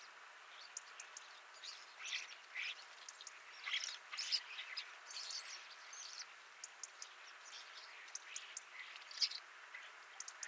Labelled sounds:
Common Starling (Sturnus vulgaris)